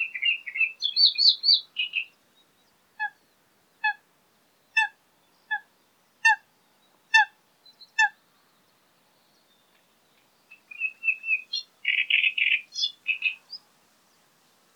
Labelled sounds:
Great Reed Warbler (Acrocephalus arundinaceus)
- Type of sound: song